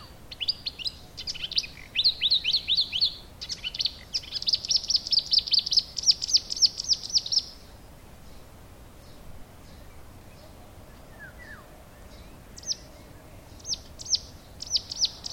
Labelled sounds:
Marsh Warbler (Acrocephalus palustris)